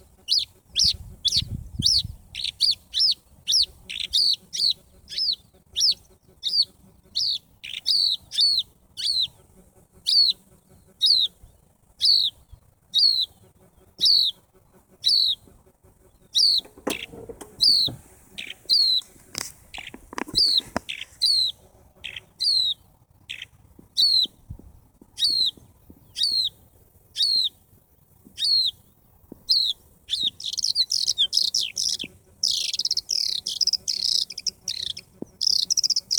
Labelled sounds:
Mediterranean Short-toed Lark (Alaudala rufescens)
- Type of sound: song